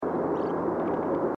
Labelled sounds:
Curlew Sandpiper (Calidris ferruginea)
- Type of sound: call
- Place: Thurrock (near London), Essex, England, United Kingdom
- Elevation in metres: 0
- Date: 2016-04-20 23:30